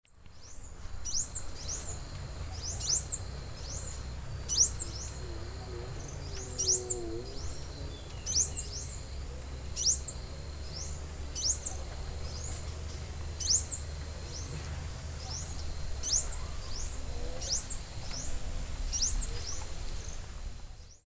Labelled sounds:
Ruby-cheeked Sunbird (Chalcoparia singalensis)
- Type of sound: begging call, call
- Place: Nam Kham Nature Reserve, Chiang Saen District, Chiang Rai, Thailand
- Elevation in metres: 360
- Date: 2008-10-18 11:05